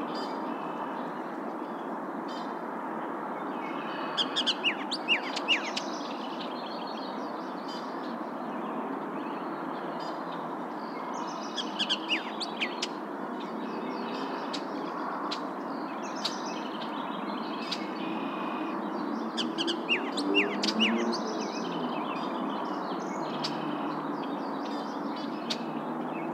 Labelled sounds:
Bullock's Oriole (Icterus bullockii)
- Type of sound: song